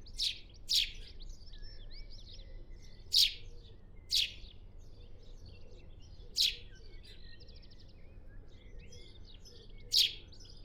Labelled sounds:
Eurasian Tree Sparrow (Passer montanus)
- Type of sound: call